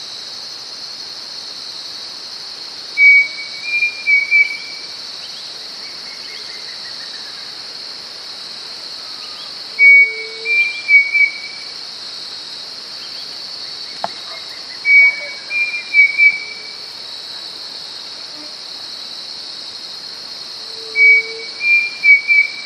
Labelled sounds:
Pavonine Cuckoo (Dromococcyx pavoninus)
- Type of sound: song